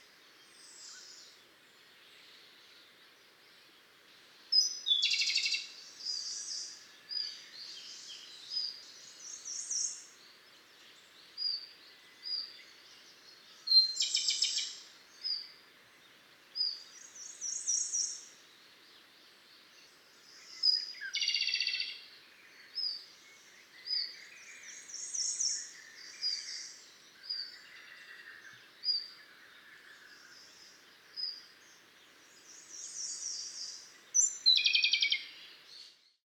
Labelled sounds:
Japanese Robin (Larvivora akahige)
- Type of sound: song